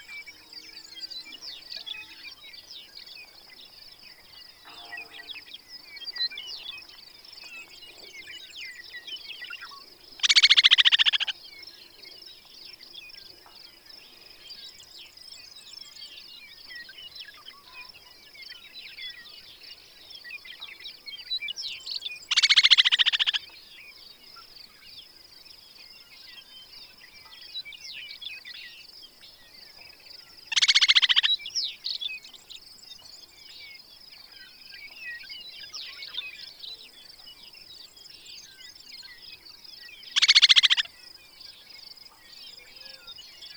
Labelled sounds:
Upland Sandpiper (Bartramia longicauda)
- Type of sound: call